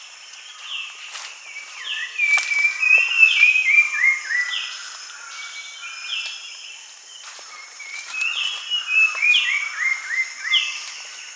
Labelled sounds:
Rufous-crowned Babbler (Malacopteron magnum)
- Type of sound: call, song
- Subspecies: saba
- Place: Sabah; Danum Valley Conservation Area, Malaysia
- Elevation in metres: 550
- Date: 2018-02-23 07:30